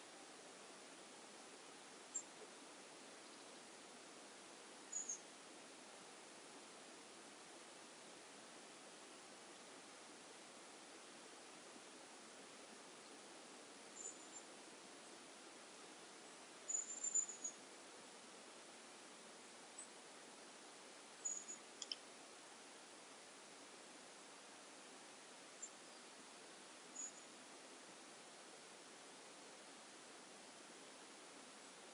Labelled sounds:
European Crested Tit (Lophophanes cristatus)
- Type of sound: call